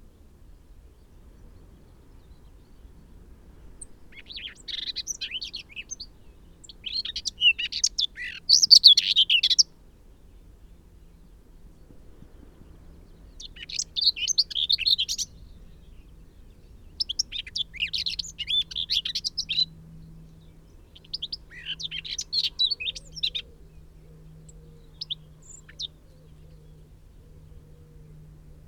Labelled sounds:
Common Whitethroat (Curruca communis)